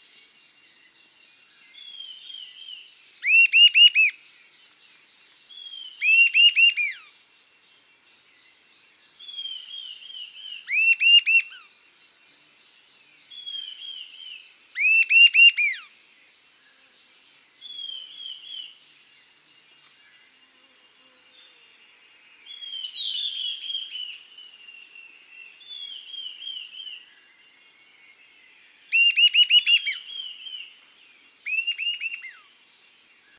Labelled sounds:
Sibilant Sirystes (Sirystes sibilator)
- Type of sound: song